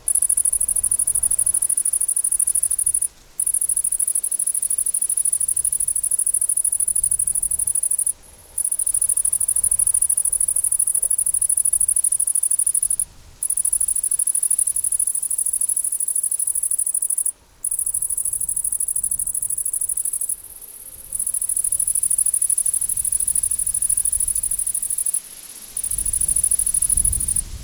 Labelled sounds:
Great Green Bush-cricket (Tettigonia viridissima)
- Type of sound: calling song
- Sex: male
- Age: adult
- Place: Abcoude, NS-station, Netherlands
- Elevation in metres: 5
- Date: 1991-08-21 17:30